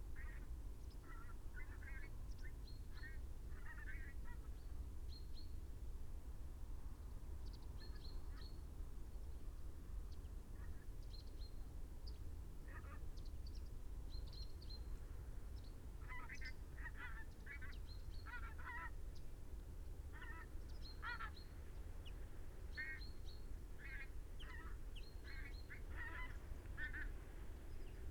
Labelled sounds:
Pink-footed Goose (Anser brachyrhynchus)